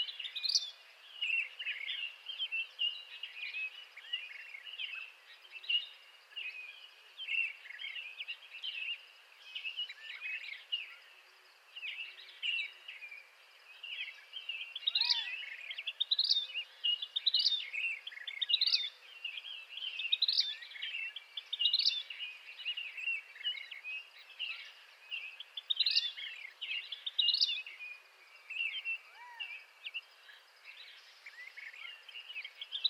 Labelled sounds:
Vermilion Flycatcher (Pyrocephalus obscurus)
- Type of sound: dawn song